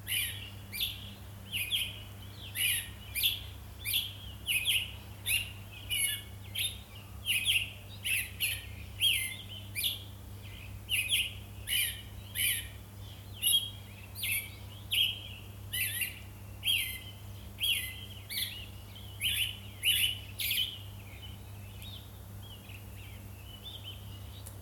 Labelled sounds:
Austral Thrush (Turdus falcklandii)
- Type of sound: song